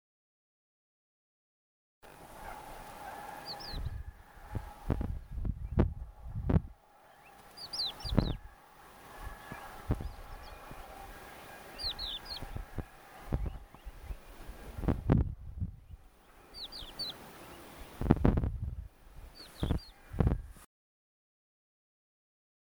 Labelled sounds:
Crested Lark (Galerida cristata)
- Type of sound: song
- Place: Gmina Czempiń (near Donatowo), Powiat kościański, wielkopolskie, Poland
- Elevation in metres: 90
- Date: 2019-11-30 10:30